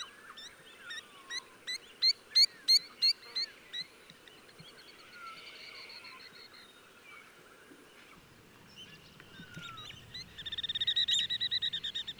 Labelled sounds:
Grey Pratincole (Glareola cinerea)
- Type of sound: parades et poursuites